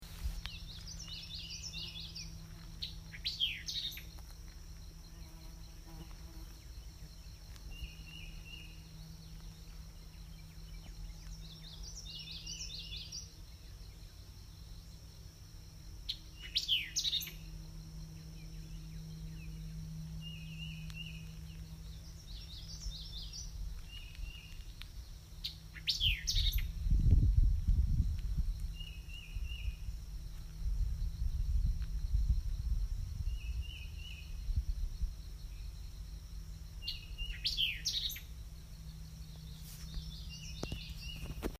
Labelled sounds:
White-eyed Vireo (Vireo griseus)
- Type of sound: song
- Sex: male
- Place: Occoquan Bay NWR, Prince William County, Virginia, United States
- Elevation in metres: 0
- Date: 2016-06-04 09:30
- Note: Same bird as XC322036, different song. Singing and foraging from a woodland edge about 15' away